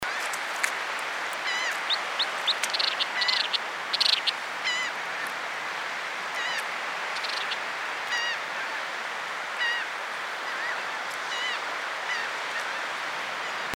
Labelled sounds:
Wilson's Plover (Charadrius wilsonia)
- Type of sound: call, song
- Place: Broussard Beach, Cameron, Louisiana, United States
- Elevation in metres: 0
- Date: 2015-05-02 18:30
- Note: Vocalizations from a male in response to playback. It was among a group of other waders, and another male and female were nearby. I was watching naked-eye, and could not tell what behavior was associated with the chatter